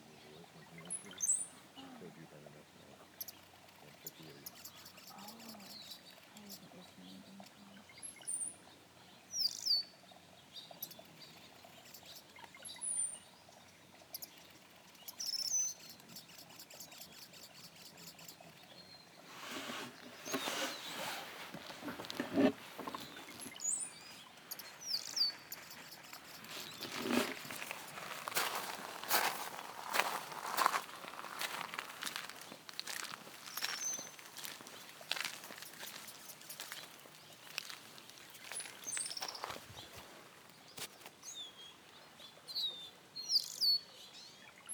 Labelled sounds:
Broad-billed Hummingbird (Cynanthus latirostris)
- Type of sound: song
- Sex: male
- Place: Coronado National Forest (near Green Valley), Santa Cruz County, Arizona, United States
- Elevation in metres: 1500
- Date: 2014-07-10 07:14
- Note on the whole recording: The primary vocalist in this recording is an adult male Broad-billed Hummingbird perched and singing in a Juniper. This recording was made at the Santa Rita Lodge feeding station and thus there is a lot of background noise from Brown-headed Cowbirds, Lesser Goldfinches and Mexican Jays. However, one can make out at least 10 full or partial Broad-billed Hummingbird songs. Each song contained up to 3 elements. A variable number of ticks (0-4), a very quiet, incredibly rapid series very short duration scratches, a slower but still rapid series of scratchy two-parted notes, after which the very short duration scratches seemed to be repeated. Initially I was approximately 9-15 meters away from the sound source. After I moved closer, the distance was more like 2-3 meters. This recording was made with an iPhone 5s with the built-in bottom microphone and Røde Rec application. This recording has not been edited in any manner. Broad-billed Hummingbird 0:03, 0:10 (partial song), 0:12, 0:24, 0:35 (partial song), 0:44 (I was then directly under vocalist), 0:55, 1:03, 1:14, 1:22. Brown-headed Cowbirds 0:00 Lesser Goldfinches 0:40 Mexican Jays 1:51